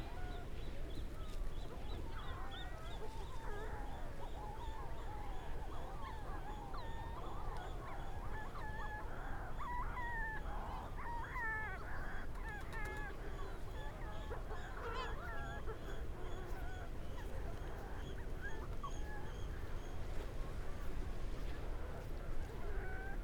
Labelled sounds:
Manx Shearwater (Puffinus puffinus)